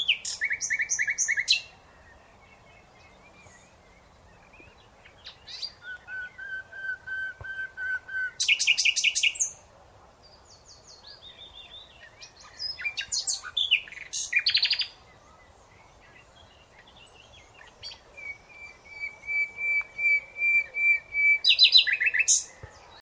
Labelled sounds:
Common Nightingale (Luscinia megarhynchos)
- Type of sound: song